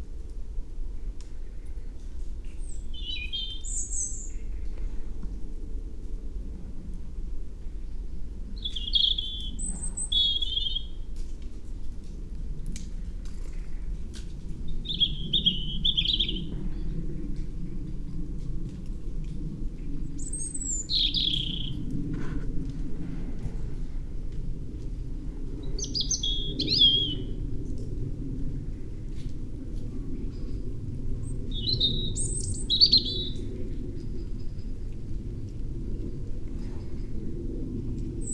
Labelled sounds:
European Robin (Erithacus rubecula)
- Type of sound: song